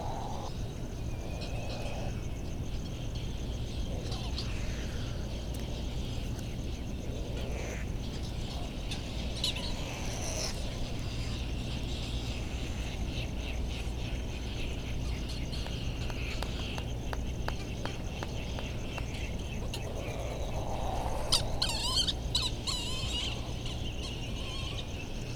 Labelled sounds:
Bonin Petrel (Pterodroma hypoleuca)